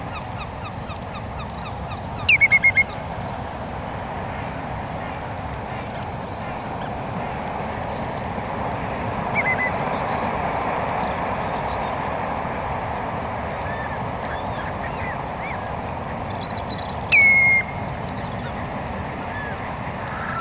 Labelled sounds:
Common Redshank (Tringa totanus)
- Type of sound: nocturnal flight call
- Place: Ireland (near Ballyvoge), Cork, County Cork, Ireland
- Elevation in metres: 50
- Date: 2021-07-25 02:30